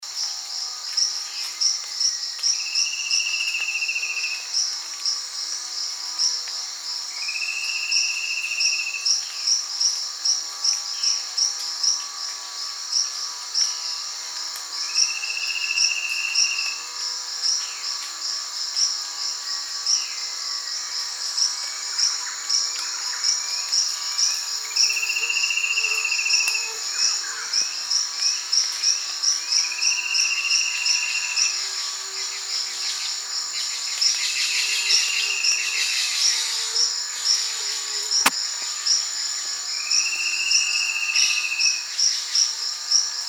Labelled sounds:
Trilling Gnatwren (Ramphocaenus melanurus)
- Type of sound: song
- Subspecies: amazonum
- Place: Reserva Amazonica Lodge, Madre de Dios, Peru
- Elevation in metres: 200
- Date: 2013-12-04 08:00
- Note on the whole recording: Response to playback (of XC149274) by an unseen bird about 5-7m up in vine tangle near an opening in low terra firme forest near Rio Madre de Dios. Note change in song type at 2:24